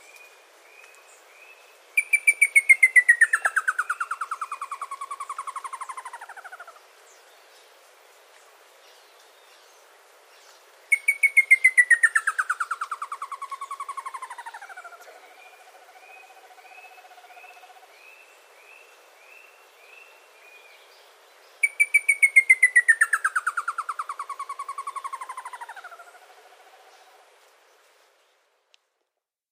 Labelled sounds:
Slaty Bristlefront (Merulaxis ater)
- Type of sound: song
- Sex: male
- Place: Green Trail, Reserva Ecológica de Guapiaçu, RJ, Brazil
- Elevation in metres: 170
- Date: 2015-09-20 07:30